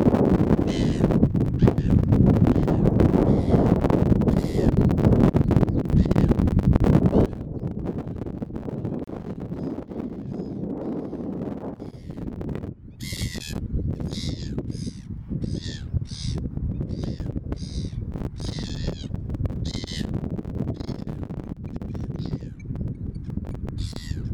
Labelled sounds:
Grey-headed Gull (Chroicocephalus cirrocephalus)
- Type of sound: call